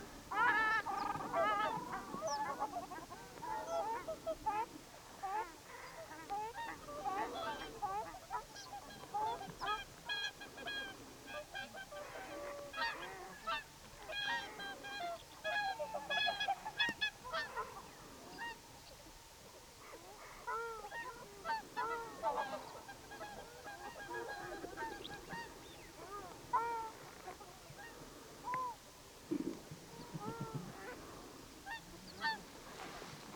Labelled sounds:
Horned Lark (Eremophila alpestris)
- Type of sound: call
- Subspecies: brandti
- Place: Tudevtei, Zavkhan, Mongolia
- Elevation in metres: 1700
- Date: 2022-09-06 19:00